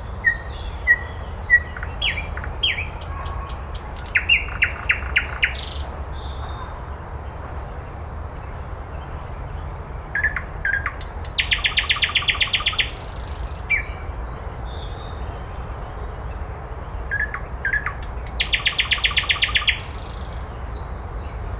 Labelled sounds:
Thrush Nightingale (Luscinia luscinia)
- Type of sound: song